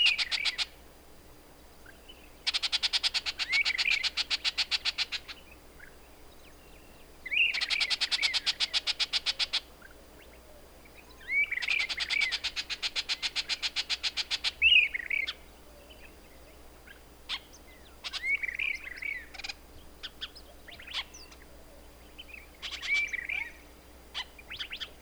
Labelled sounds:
Bullock's Oriole (Icterus bullockii)